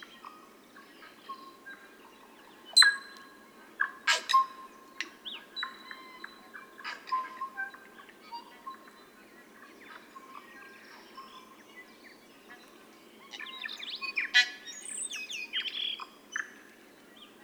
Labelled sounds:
Tui (Prosthemadera novaeseelandiae)
- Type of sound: song